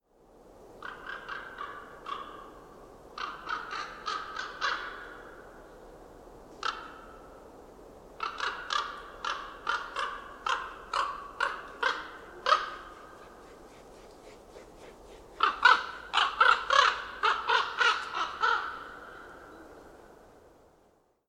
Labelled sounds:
Northern Raven (Corvus corax)
- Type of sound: flight call
- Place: Överrödå, Umeå, Västerbottens län, Sweden
- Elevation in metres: 280
- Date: 2020-10-15 12:00
- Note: Unattended diurnal recording